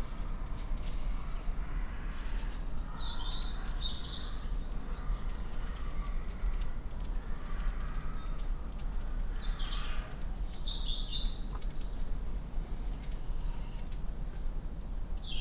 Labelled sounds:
Long-tailed Tit (Aegithalos caudatus)
- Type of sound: call